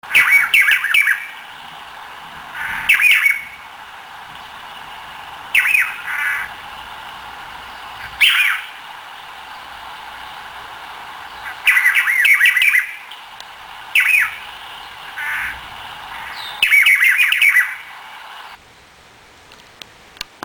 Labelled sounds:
Blue Manakin (Chiroxiphia caudata)
- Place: APA Macaé de Cima - Nova Friburgo, Brazil
- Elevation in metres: 1050
- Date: 2009-11-15